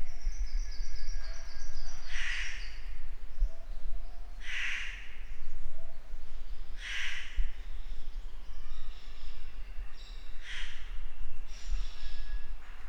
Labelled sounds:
Satin Bowerbird (Ptilonorhynchus violaceus)
- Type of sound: call